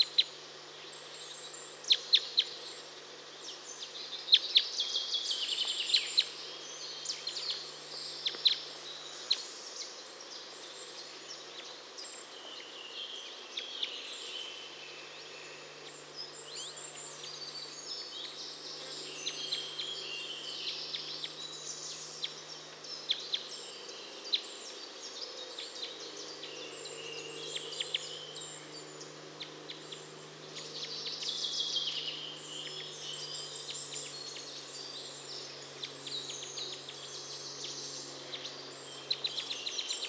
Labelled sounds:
Red Crossbill (Loxia curvirostra)